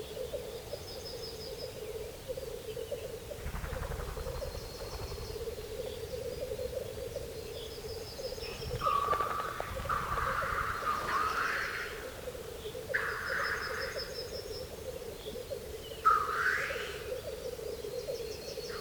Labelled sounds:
Black Grouse (Lyrurus tetrix)
- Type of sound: song